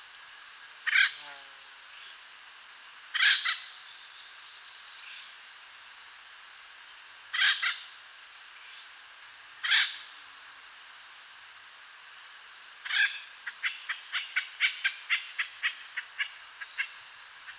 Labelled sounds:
Acorn Woodpecker (Melanerpes formicivorus)
- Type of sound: call
- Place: la colonia, cerca de Noxchiltan, Mexico
- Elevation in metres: 2100
- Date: 2022-09-03 11:21